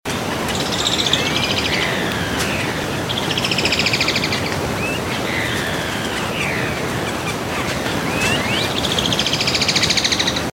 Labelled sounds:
Ruddy Woodcreeper (Dendrocincla homochroa)
- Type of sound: call
- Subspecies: ruficeps
- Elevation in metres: 800
- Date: 2013-03-03 11:00
- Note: At a very busy army ant swarm. Chattering call